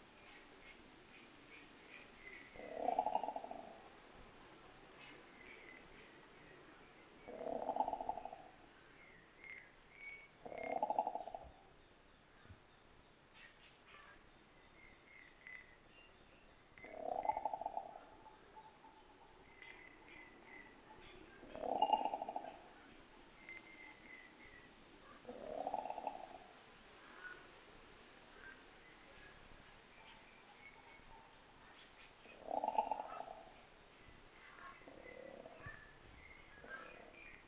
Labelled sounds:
Green Ibis (Mesembrinibis cayennensis)
- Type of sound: call